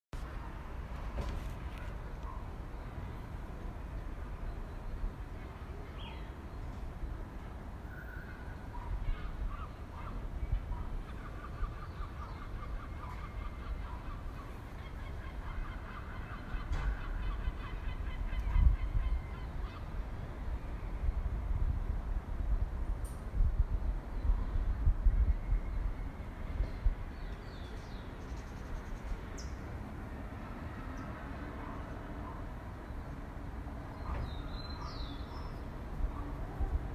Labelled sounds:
Chilean Elaenia (Elaenia chilensis)
- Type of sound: call
- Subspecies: chilensis
- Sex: male
- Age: adult
- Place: Viña del Mar, Valparaiso, Región de Valparaíso, Chile
- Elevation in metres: 30
- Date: 2020-09-12 12:30
- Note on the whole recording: Mi jardín. Fiofío que llegó este año al jardín, se posa entre los ceibos en flor y otro árbol frondoso. Altura de los árboles aproximadamente 10-12 metros